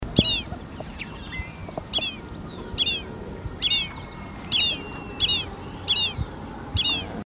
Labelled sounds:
Black-bellied Whistling Duck (Dendrocygna autumnalis)
- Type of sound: call
- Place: Esmeraldas: Cerro Mutile, San Mateo 16 m, Ecuador
- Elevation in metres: 16
- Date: 2019-04-11 17:16